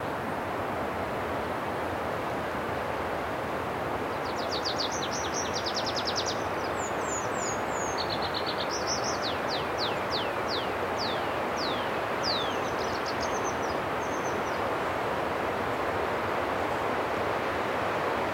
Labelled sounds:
Tree Pipit (Anthus trivialis)
- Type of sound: song
- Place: Arrondissement Antwerpen (near Kalmthout), Antwerp, Flanders, Belgium
- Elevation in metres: 20
- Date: 2023-03-30 08:30